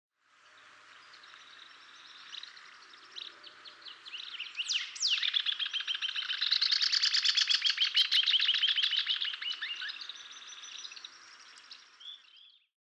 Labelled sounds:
Crested Hornero (Furnarius cristatus)
- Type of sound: song
- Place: 20 km west of Taco Pozo, Salta, Argentina
- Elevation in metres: 20
- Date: 2013-10-21 18:00